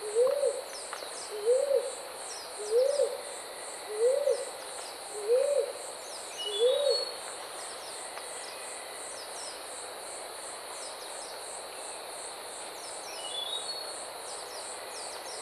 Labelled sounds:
Barred Cuckoo-Dove (Macropygia unchall)
- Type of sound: song